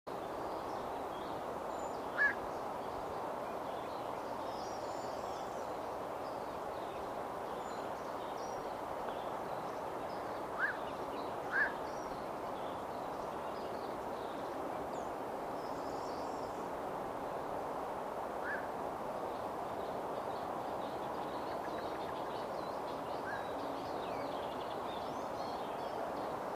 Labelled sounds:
Black-crowned Night Heron (Nycticorax nycticorax)
- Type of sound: flight call
- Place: loma del acebuchal, sevilla, andalucía, Spain
- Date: 2015-05-23